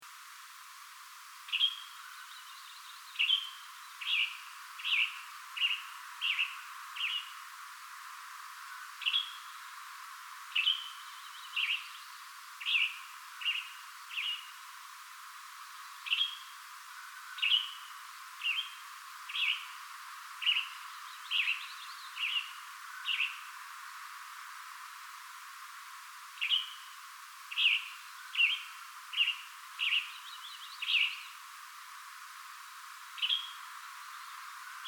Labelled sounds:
Western Tanager (Piranga ludoviciana)
- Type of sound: call, song
- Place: Horse Mountain, Titlow Hill Road, Six Rivers National Forest, Humboldt County, California, United States
- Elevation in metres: 1486
- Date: 2012-06-20
- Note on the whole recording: Natural tempo of unsolicited vocalizations from unseen bird, present in montane coniferous forest